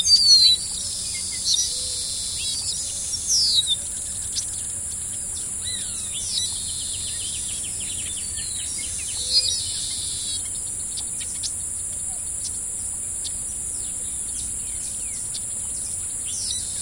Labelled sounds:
Yellow-hooded Blackbird (Chrysomus icterocephalus)